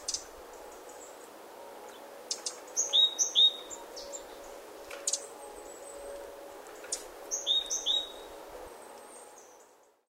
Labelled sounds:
Great Tit (Parus major)
- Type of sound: call